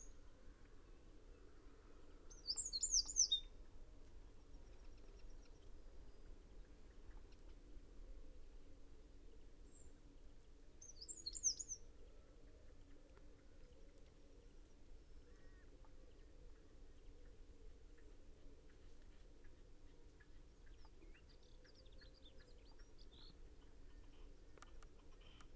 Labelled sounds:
Eurasian Wren (Troglodytes troglodytes)
- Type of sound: song